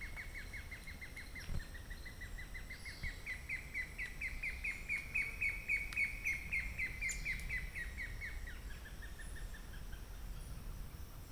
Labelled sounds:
Cocoa Woodcreeper (Xiphorhynchus susurrans)
- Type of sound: song